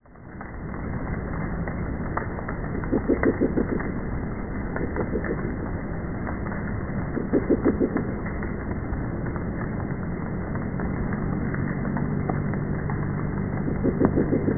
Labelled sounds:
Spectacled Owl (Pulsatrix perspicillata)
- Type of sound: duet, song
- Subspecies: perspicillata
- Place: Terminal - Jardim Botânico, Manaus, Amazonas, Brazil
- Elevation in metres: 110
- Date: 2020-02-23 05:30